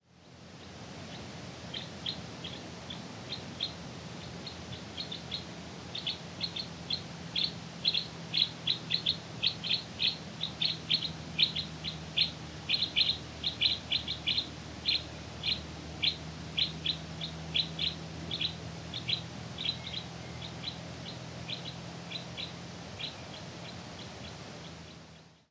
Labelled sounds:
Red Crossbill (Loxia curvirostra)
- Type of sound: flight call
- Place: Bullmark, Umeå Municipality, Västerbotten County, Sweden
- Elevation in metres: 70
- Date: 2024-03-07 08:00
- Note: SNR 32dB (ISO/ITU). Call type N4/C